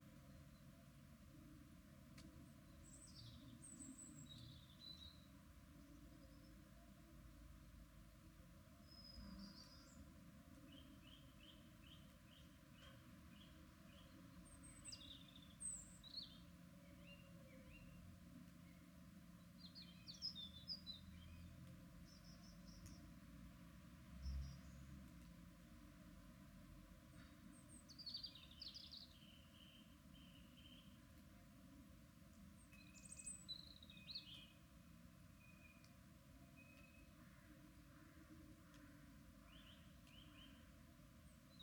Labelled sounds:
Song Thrush (Turdus philomelos)
- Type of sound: dawn song, song
- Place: diedorf, kursana..domizil..'haus vinzenz'/schwaben, bayern, Germany
- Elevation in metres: 500
- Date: 2023-03-19